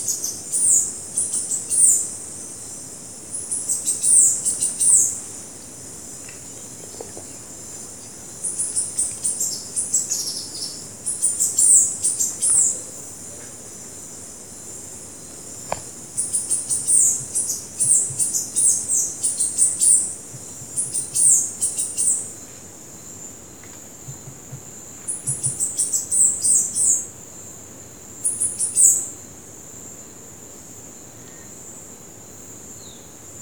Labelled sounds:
Black-and-gold Tanager (Bangsia melanochlamys)
- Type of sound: song